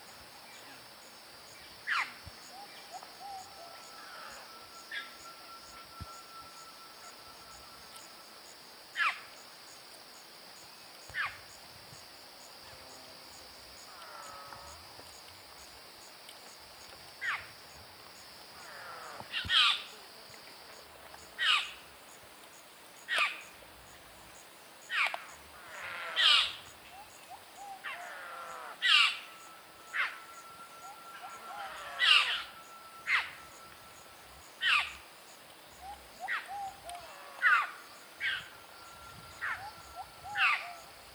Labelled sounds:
Plush-crested Jay (Cyanocorax chrysops)